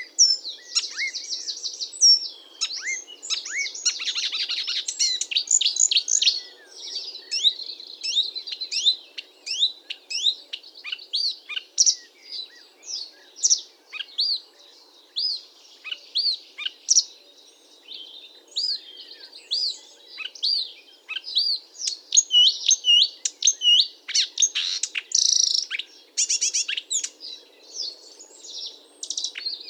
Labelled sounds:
Marsh Warbler (Acrocephalus palustris)
- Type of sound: song